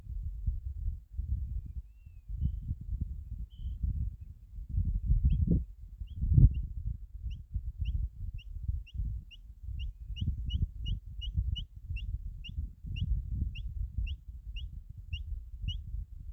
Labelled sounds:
Eurasian Dotterel (Charadrius morinellus)
- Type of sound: call, song
- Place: Bergen, Vestland, Norway
- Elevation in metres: 800
- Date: 2020-05-28 21:00